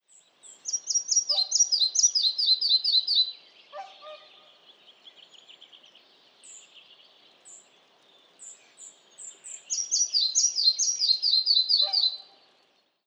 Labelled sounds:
Red-breasted Flycatcher (Ficedula parva)
- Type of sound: song
- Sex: male
- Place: Holmögadd, Västerbottens län, Sweden
- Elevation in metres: 0
- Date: 2022-05-26 08:00